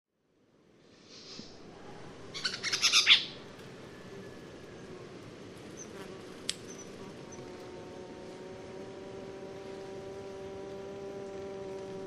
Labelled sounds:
Rarotonga Monarch (Pomarea dimidiata)
- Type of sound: call
- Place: Tengatangi, Atiu, Cook Islands, New Zealand
- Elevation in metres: 20
- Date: 2012-08-01 09:09
- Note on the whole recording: Brown (= immature) bird foraging in coconut palm and surrounding secondary forest. These birds are very approachable and inquisitive, sometimes flying towards the observer, hovering in the air a meter away, curiously inspecting the intruder. The wing sound of this behaviour can be heard in this recording. The bird obviously took great interest in the strange microphone... Recording equipment: Telinga Pro 7 Stereo Dat Mic, Sound devices 702